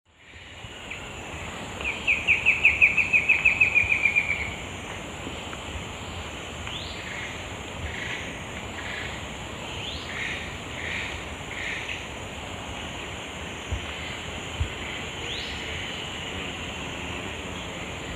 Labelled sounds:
Moustached Antwren (Myrmotherula ignota)
- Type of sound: song
- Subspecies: obscura
- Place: Morona-Santiago: Taisha, Ecuador
- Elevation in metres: 450